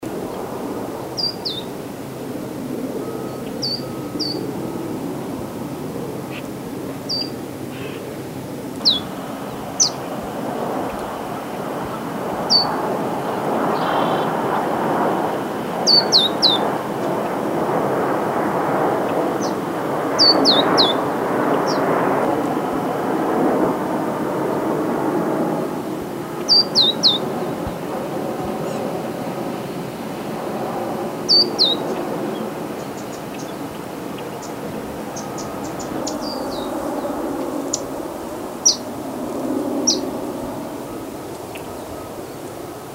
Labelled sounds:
Verdin (Auriparus flaviceps)
- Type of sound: call
- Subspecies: acaciarum
- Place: Henderson Bird Viewing Preserve, Henderson, Nevada, United States
- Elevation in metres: 500
- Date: 2009-03-05
- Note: Several birds seen here